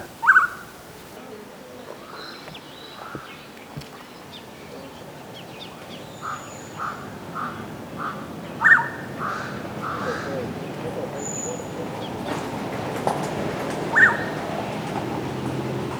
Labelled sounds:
Black-headed Gonolek (Laniarius erythrogaster)
- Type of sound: call
- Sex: male
- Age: adult
- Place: West Kochia (near Homa Bay), Rangwe, Homa Bay County, Kenya
- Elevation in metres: 1300
- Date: 2023-06-01 07:30